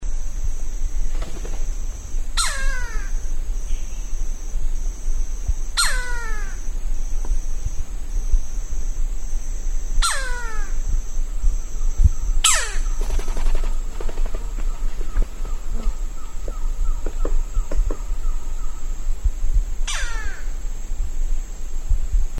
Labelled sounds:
Red-necked Woodpecker (Campephilus rubricollis)
- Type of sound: call
- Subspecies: olallae
- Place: Pousada Rio Azul, PA, Brazil
- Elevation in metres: 220
- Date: 2009-05-31 09:50